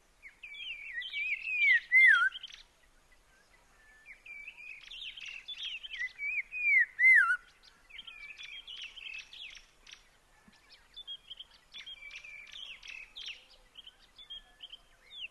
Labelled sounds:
Black-crowned Tchagra (Tchagra senegalus)
- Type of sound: song